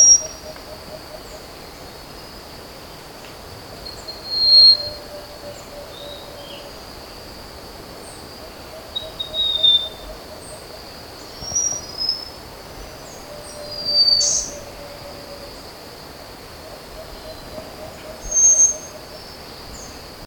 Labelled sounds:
Rufous-headed Tailorbird (Phyllergates heterolaemus)
- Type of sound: song